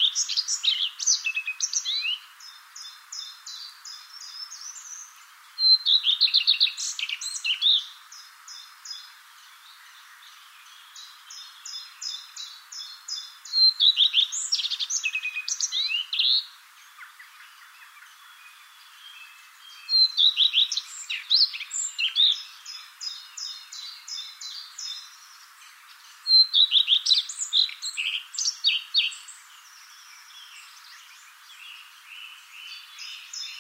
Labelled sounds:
Common Redstart (Phoenicurus phoenicurus)
- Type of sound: song